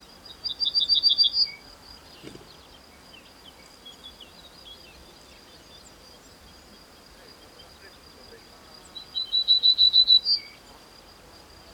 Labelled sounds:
Ortolan Bunting (Emberiza hortulana)
- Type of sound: song
- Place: Monte Labbro, Arcidosso, Grosseto, Italy
- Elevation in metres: 1000
- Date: 2005-06-19 11:00